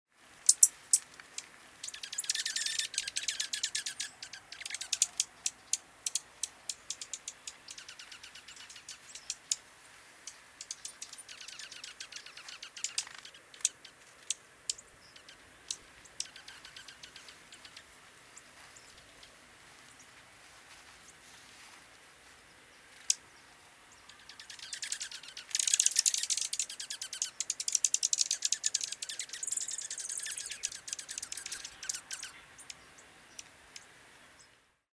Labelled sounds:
Dark-eyed Junco (Junco hyemalis)
- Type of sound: call
- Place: Fort Rosecrans National Cemetery, San Diego, California, United States
- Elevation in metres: 100
- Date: 2018-10-23 09:34
- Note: three calling